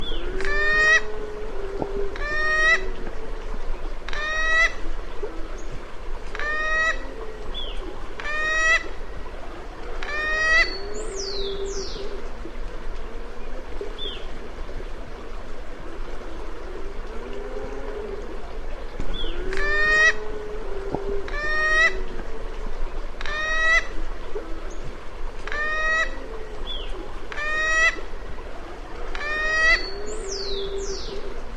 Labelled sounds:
Black-billed Mountain Toucan (Andigena nigrirostris)
- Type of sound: song
- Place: Salamina, Caldas, Colombia
- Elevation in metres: 3100
- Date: 2016-08-28 09:00